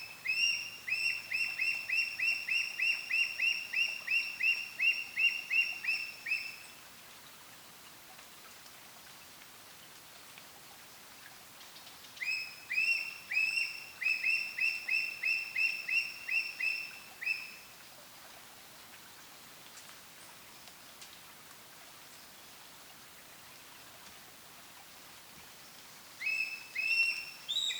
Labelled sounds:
Black Hawk-Eagle (Spizaetus tyrannus)